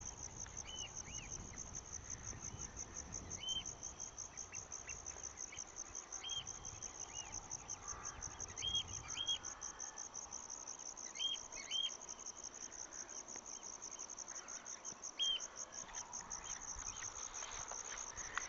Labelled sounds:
Eurasian Oystercatcher (Haematopus ostralegus)
- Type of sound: flight call
- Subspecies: buturlini
- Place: Ileksky District, Orenburgskaya oblast, Russian Federation
- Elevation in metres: 50
- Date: 2013-07-01 19:30